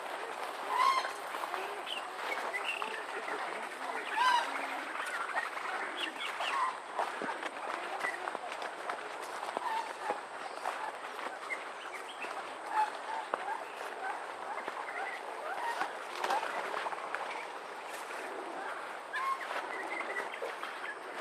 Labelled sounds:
African Swamphen (Porphyrio madagascariensis)
- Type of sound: call
- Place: Katima Mulilo, Zambezi Region, Namibia
- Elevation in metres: 950
- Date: 2016-12-13 09:00
- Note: Bird heard calling from a pan of thick reeds at a sewage works